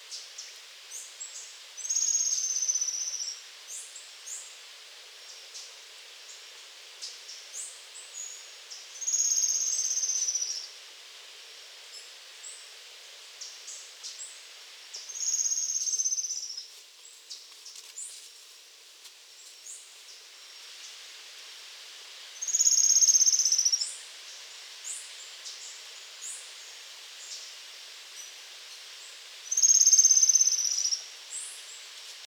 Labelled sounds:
Foothill Stipplethroat (Epinecrophylla spodionota)
- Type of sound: song